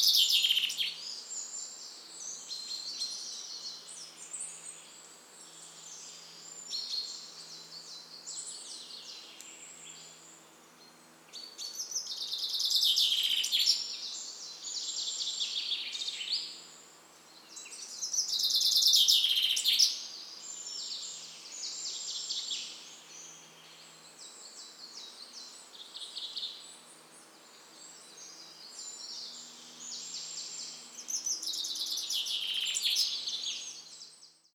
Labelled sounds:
Common Chaffinch (Fringilla coelebs)
- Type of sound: song